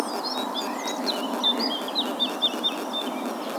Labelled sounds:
Woodlark (Lullula arborea)
- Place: Eijsden, Eijsden-Margraten, Limburg, Netherlands
- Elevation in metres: 50
- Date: 2023-04-19 09:30